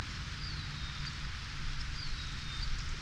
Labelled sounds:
Band-winged Nightjar (Systellura longirostris)
- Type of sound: call
- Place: Bom Jesus, Rio Grande do Sul, Brazil
- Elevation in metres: 1000
- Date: 2014-07-14 19:00